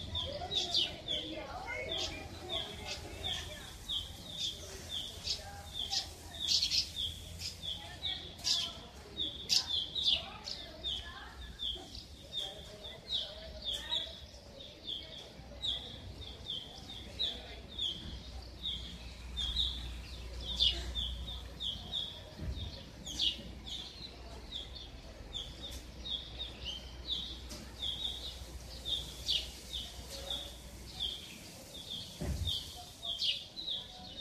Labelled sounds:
Blue Rock Thrush (Monticola solitarius)
- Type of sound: call